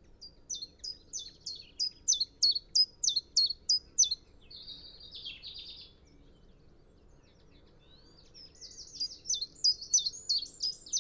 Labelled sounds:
Common Chiffchaff (Phylloscopus collybita)
- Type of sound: song